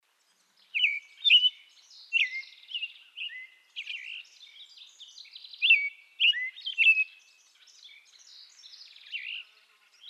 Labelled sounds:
American Robin (Turdus migratorius)
- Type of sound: song
- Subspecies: propinquus
- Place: Onion Saddle, Chiricahua Mountains, Cochise County, Arizona, United States
- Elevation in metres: 2200
- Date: 2015-05-20 06:42
- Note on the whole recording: singing from several exposed perches high in burned conifers